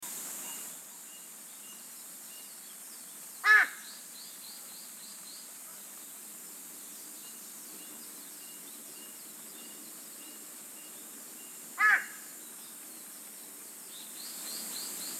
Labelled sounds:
Large-billed Crow (Corvus macrorhynchos)
- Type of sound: call
- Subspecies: connectens
- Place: Ishigaki, Okinawa Prefecture, Japan
- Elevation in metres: 90
- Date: 2013-06-12 05:45
- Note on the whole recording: The Large-billed Crows on Ishigaki are supposedly different to others treated within subsp connectens, though the differences, if any, appear to be minor (or at least not obvious). Same bird as on XC156234